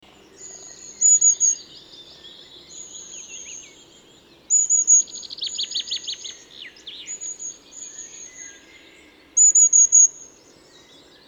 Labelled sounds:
Long-tailed Tit (Aegithalos caudatus)
- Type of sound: call
- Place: Kråks skjutfält, Karlsborg, Västergötland, Sweden
- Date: 2009-06-13
- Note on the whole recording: call from fledged juvenils